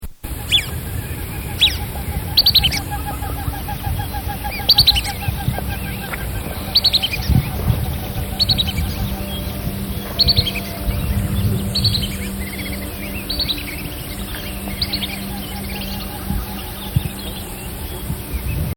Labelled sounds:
Wandering Whistling Duck (Dendrocygna arcuata)
- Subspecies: arcuata
- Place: Pematanggadung, West Kalimantan, Borneo, Indonesia
- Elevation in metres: 10
- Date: 2008-12-03 9:25
- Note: swimming